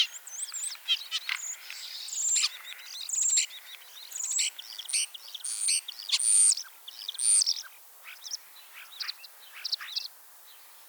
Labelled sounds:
Common Starling (Sturnus vulgaris)
- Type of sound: song, group song
- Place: Hagenheim/Hofstetten, Landsberg am Lech, Oberbayern, Bayern, Germany
- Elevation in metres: 650
- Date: 2022-02-13 10:18
- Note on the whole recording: Since February 10 the first Starlings (4) are back in the village. Here 3 Starlings sing on the top of the church, sitting on the church steeple cross. Descending whistle, characteristic for their population in 00:13, 01:24, 01:54 ... Imitations: Common Buzzard: 00:24, 00:33, 04:08. Black Kite: 00:29 (trillern). Barn Swallow: 01:00, 02:29, 03:23, 05:14. Common Kestrel: 01:04, 01:44. Blackbird: 00:43, 01:09, 02:31, 03:24, 05:16 ( song), 04:49. 06:17 ("ducken") . Northern Lapwing (?): 02:01, 03:58